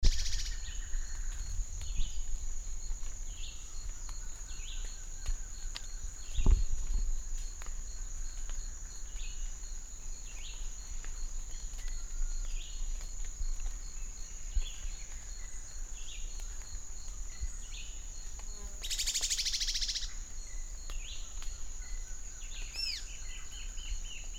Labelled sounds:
White-flanked Antwren (Myrmotherula axillaris)
- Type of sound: call, song
- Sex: male
- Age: adult
- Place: Teixeira de Freitas, Bahia, Brazil
- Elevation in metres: 130
- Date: 2018-12-05 07:00
- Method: in the hand